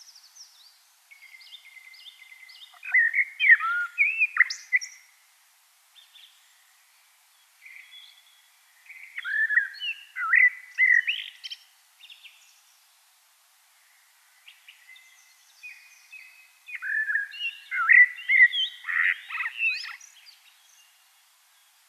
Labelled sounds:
Common Blackbird (Turdus merula)
- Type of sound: song